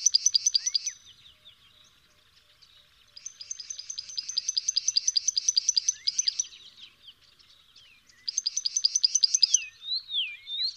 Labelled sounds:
Black-chested Prinia (Prinia flavicans)
- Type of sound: song